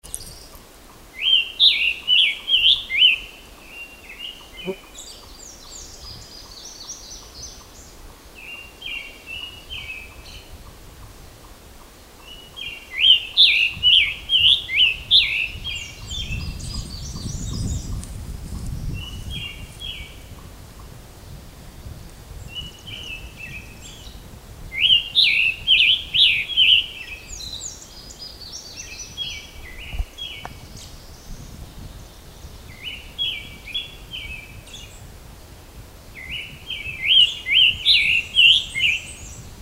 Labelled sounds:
Scarlet Tanager (Piranga olivacea)
- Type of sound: song
- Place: Cherohala Skyway, West Rattlesnake Trail, Cherokee National Forest, Tennessee, United States
- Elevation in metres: 1200
- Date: 2011-05-29